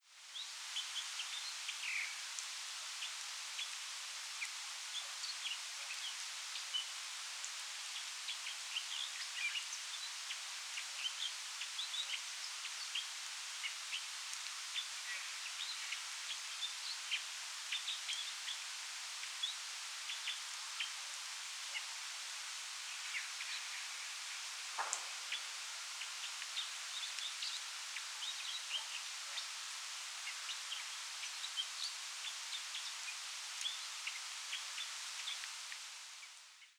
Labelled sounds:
Red Crossbill (Loxia curvirostra)
- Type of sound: song
- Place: Weert, Weert, Limburg, Netherlands
- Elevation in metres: 40
- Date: 2016-12-30 13:30